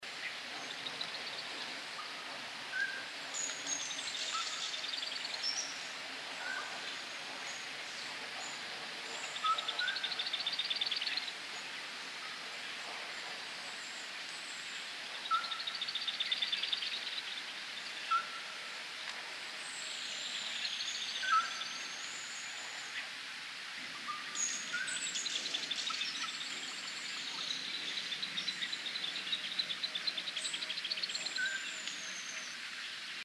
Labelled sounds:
Dusky-tailed Canastero (Pseudasthenes humicola)
- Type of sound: song
- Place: Parque Nacional La Campana, sector Cajón Grande, Olmué, Quillota, Valparaíso., Chile
- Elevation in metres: 420
- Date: 2022-07-11 10:46
- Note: DCB 846-6d